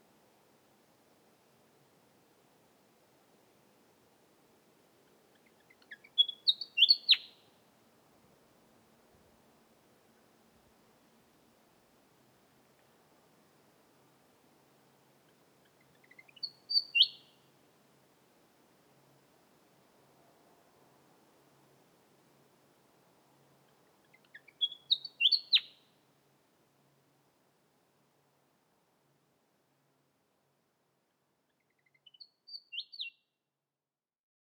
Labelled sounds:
Willie Wagtail (Rhipidura leucophrys)
- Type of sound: song